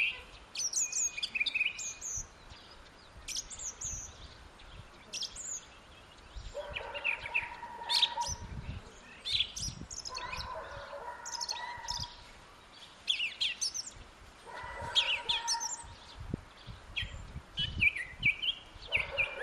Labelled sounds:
Song Thrush (Turdus philomelos)
- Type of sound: song